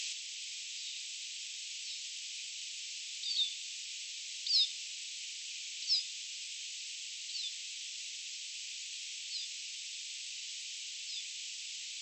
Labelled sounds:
Eurasian Siskin (Spinus spinus)
- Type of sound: flight call
- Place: Augsburg, Haunstetten-Ost, Siebentischwald, Germany
- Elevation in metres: 500
- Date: 2015-12-31 08:00